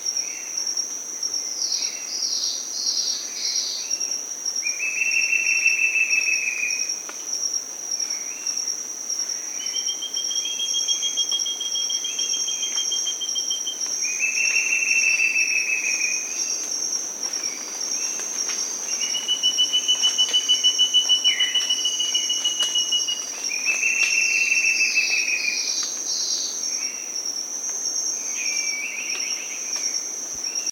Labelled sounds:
Olivaceous Flatbill (Rhynchocyclus olivaceus)
- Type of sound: song
- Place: Estação Ecológica de Murici, Alagoas, Brazil
- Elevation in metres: 110
- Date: 1998-03-23 06:04
- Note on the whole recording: humid forest - 2 vocalizations, at the beginning and end of the cut